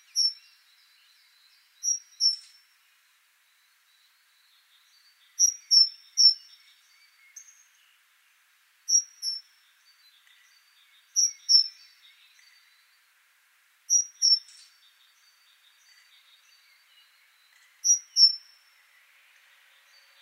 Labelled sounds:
Great Tit (Parus major)
- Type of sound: song